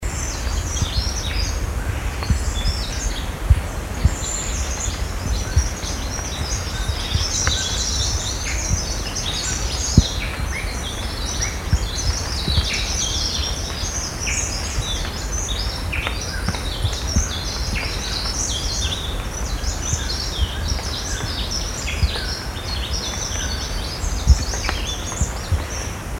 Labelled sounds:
Makira Leaf Warbler (Phylloscopus makirensis)
- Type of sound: song
- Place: Baranaigasi Ridge, Makira, Solomon Islands
- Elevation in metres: 900
- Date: 2006-11-29 06:30
- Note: Poor recording. Tape ref. A 368-374